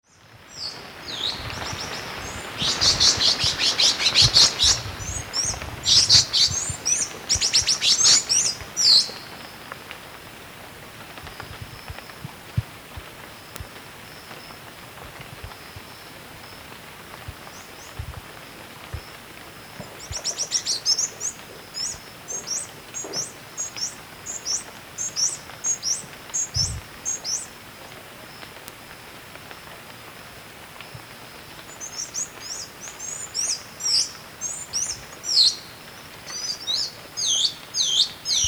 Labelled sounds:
Hooded Mountain Tanager (Buthraupis montana)
- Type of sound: song
- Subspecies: cucullata
- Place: Carchi: Chilma, Ecuador
- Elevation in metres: 2390
- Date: 2002-04-05 13:25